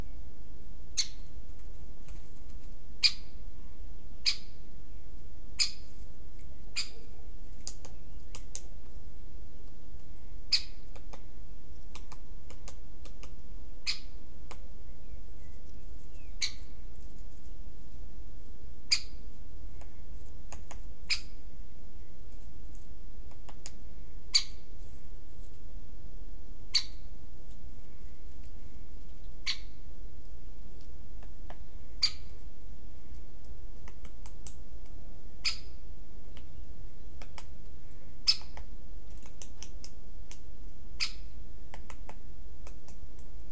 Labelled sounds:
Great Spotted Woodpecker (Dendrocopos major)
- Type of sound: call
- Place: Saint-Vincent, Aosta Valley, Aosta, Italy
- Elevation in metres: 1600
- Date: 2021-05-26 20:30